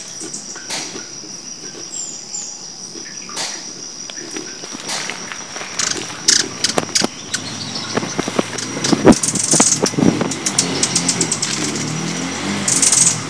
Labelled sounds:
Rufous-tailed Hummingbird (Amazilia tzacatl)
- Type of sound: call